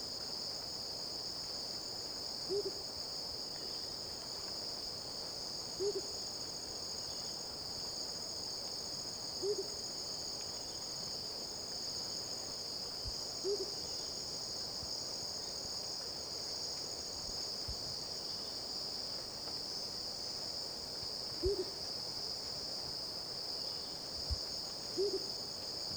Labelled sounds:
Rufous Motmot (Baryphthengus martii)
- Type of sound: song